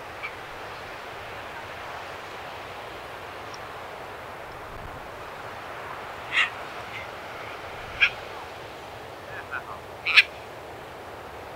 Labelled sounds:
Red-tailed Tropicbird (Phaethon rubricauda)